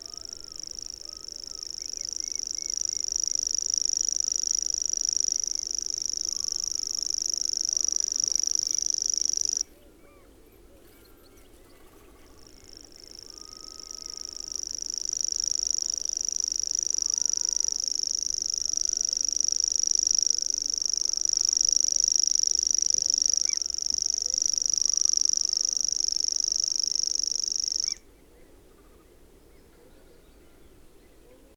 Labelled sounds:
Common Grasshopper Warbler (Locustella naevia)
- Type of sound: song